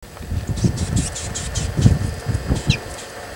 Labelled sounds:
Rusty-collared Seedeater (Sporophila collaris)
- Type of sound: call
- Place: Estância Santa Maria - Jaguarão, Rio Grande do Sul, Brazil
- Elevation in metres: 25
- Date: 2006-04-22 09:36
- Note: A vocalização é de um filhote pedindo alimento e logo o chamado do pai